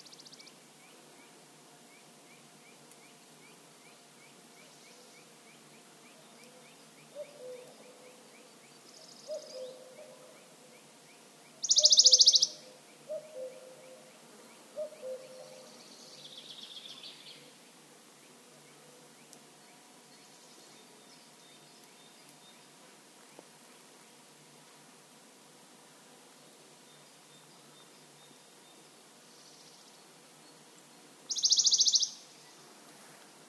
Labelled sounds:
Western Bonelli's Warbler (Phylloscopus bonelli)
- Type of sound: song